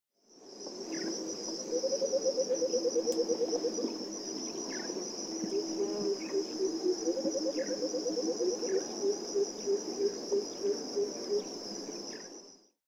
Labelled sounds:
Senegal Coucal (Centropus senegalensis)
- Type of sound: song
- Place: Lake Mweru around Chabilikila, Luapula province, Zambia
- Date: 2016-09-18 07:30